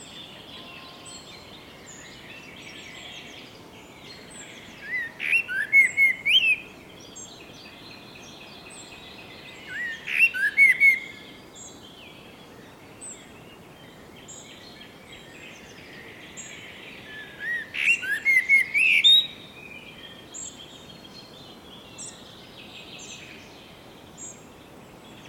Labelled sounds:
Common Blackbird (Turdus merula)
- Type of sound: song